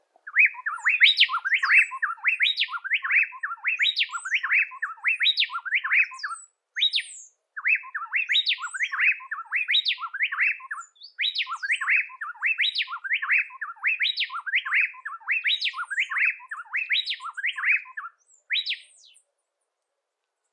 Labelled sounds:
Plain-tailed Wren (Pheugopedius euophrys)
- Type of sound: duet
- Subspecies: euophrys
- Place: Calacali (near Quito), Metropolitan District of Quito, Pichincha, Ecuador
- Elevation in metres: 2700
- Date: 2016-01-26 09:30